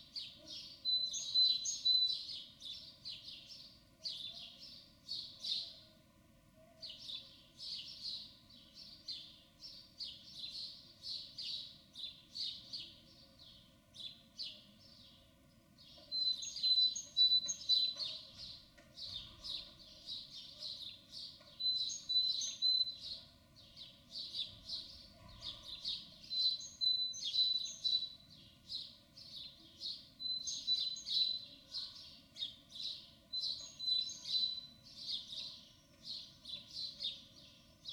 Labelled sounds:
House Sparrow (Passer domesticus)